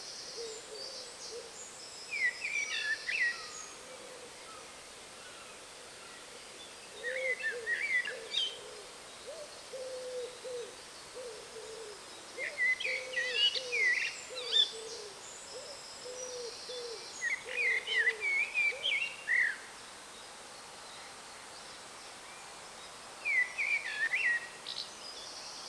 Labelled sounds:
Common Blackbird (Turdus merula)
- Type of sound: song